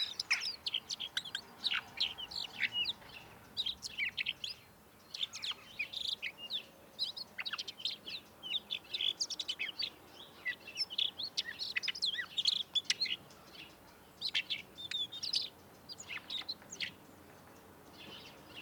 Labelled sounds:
Alpine Accentor (Prunella collaris)
- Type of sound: subsong